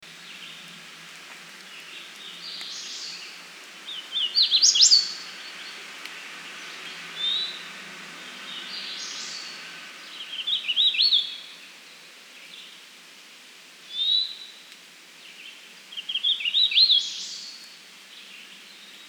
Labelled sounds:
Hooded Warbler (Setophaga citrina)
- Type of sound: song
- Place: Brown County State Park, Brown County, Indiana, United States
- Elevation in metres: 280
- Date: 2017-07-07 12:05